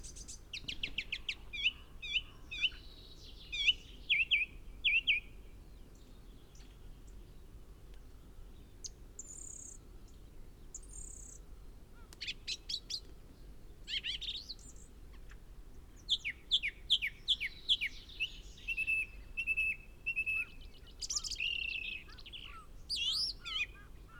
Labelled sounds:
Song Thrush (Turdus philomelos)
- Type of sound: song
- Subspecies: clarkei
- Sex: male
- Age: adult
- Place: Ryedale District, (near Weaverthorpe), North Yorkshire, England, United Kingdom
- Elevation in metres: 120
- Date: 2021-03-07 07:46